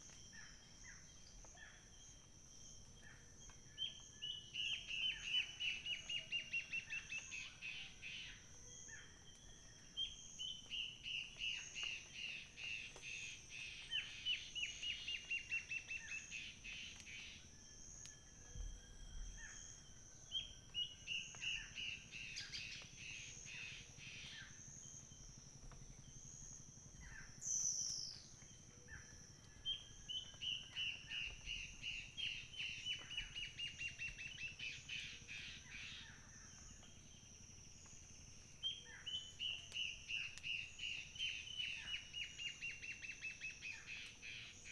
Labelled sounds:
Yellow-browed Antbird (Hypocnemis hypoxantha)
- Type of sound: chur calls and song (duets)